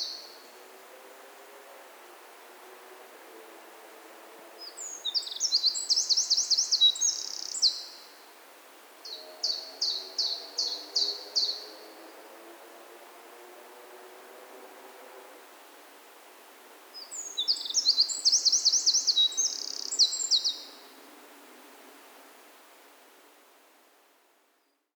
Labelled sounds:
Eurasian Wren (Troglodytes troglodytes)
- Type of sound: song